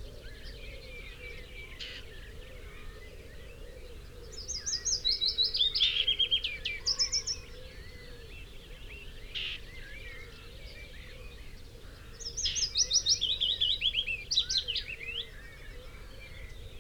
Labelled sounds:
Willow Warbler (Phylloscopus trochilus)
- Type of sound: song